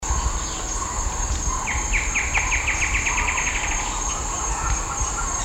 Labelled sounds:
Dugand's Antwren (Herpsilochmus dugandi)
- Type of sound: song
- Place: Orellana: 'Maxus' road km 37 (27 km SSE Pompeya), Ecuador
- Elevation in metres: 250
- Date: 1994-11-01